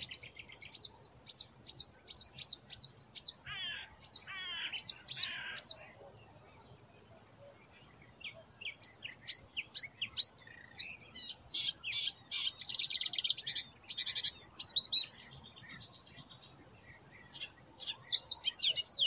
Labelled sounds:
Marsh Warbler (Acrocephalus palustris)
- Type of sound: song